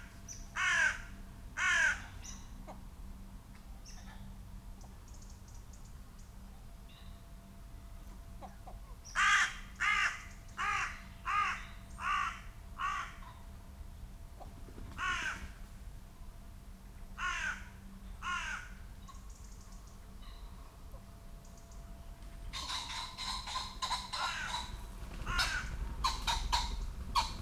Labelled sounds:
Common Pheasant (Phasianus colchicus)